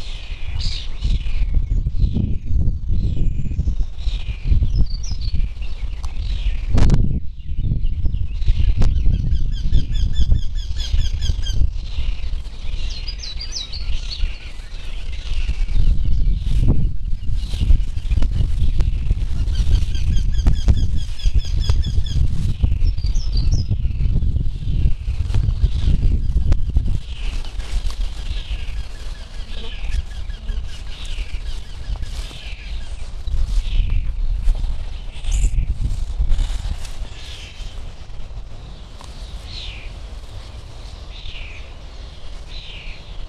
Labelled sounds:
Eurasian Wryneck (Jynx torquilla)
- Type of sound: song